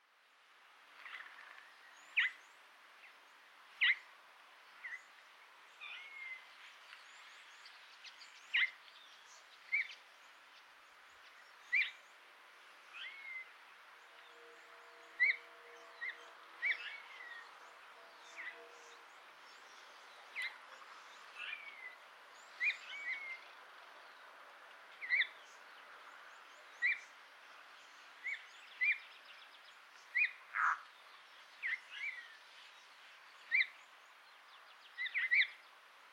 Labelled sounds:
Neumann's Starling (Onychognathus neumanni)
- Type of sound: call
- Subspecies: neumanni
- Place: Parc national de Bamako, Mali
- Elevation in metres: 360
- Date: 2015-04-11 10:15
- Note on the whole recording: Two call types from a small group feeding in trees. Background weavers are most likely Black-headed Weavers. Part of the same recording as XC235252 (Bearded Barbet). Wind noise parially filtered out